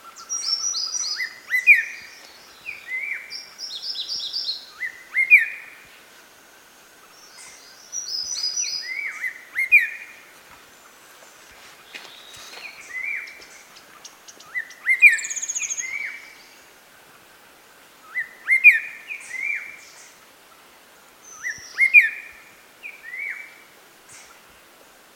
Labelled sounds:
Black-headed Shrike-babbler (Pteruthius rufiventer)
- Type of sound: song
- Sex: male
- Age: adult
- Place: Sunderview, Eaglenest, Arunachal Pradesh, India
- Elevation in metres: 2400
- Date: 2017-06-03 05:45
- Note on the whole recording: Two males duetting high up in bare tree. Tall evergreen forest on ridge high above Bompu Camp